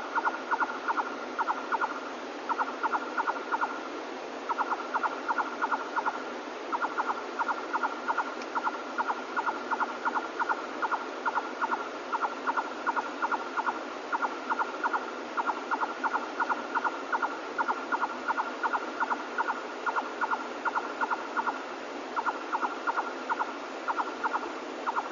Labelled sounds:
Red-necked Nightjar (Caprimulgus ruficollis)
- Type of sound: song